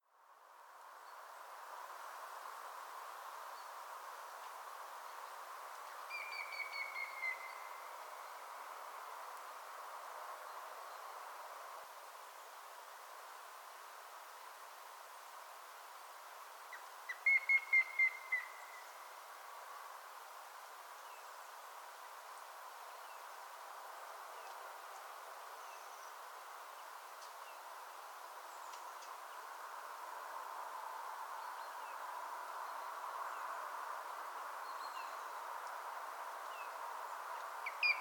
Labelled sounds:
Grey-headed Woodpecker (Picus canus)
- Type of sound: call, flight call
- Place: Hällögern; Västerbotten, Sweden
- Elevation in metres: 0
- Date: 2020-09-29 10:00
- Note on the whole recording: Flew past unattended parabola